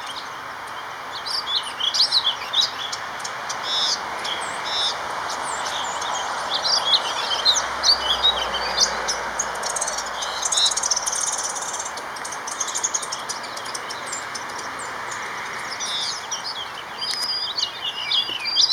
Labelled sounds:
Warbling Vireo (Vireo gilvus)